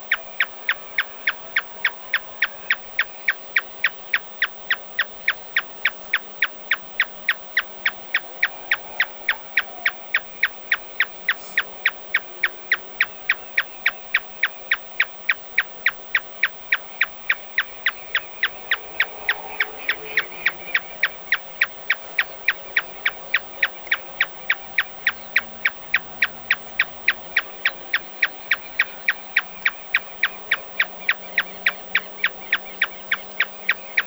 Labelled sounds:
Marsh Tapaculo (Scytalopus iraiensis)
- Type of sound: song